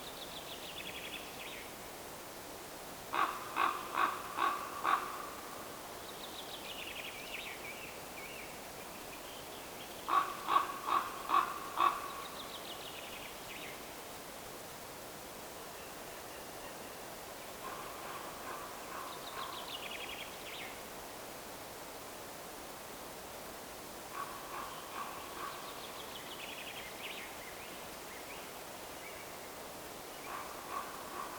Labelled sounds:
Northern Raven (Corvus corax)